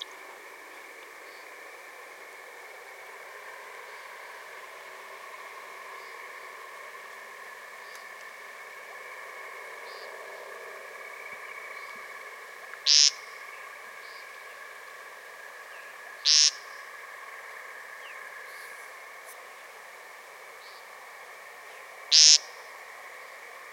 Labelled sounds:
American Woodcock (Scolopax minor)